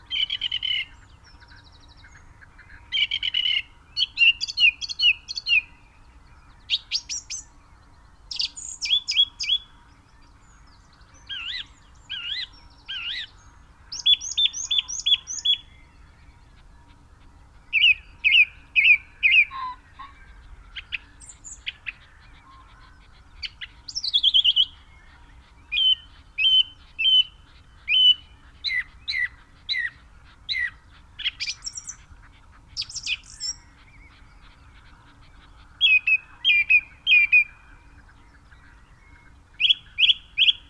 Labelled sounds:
Song Thrush (Turdus philomelos)
- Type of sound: song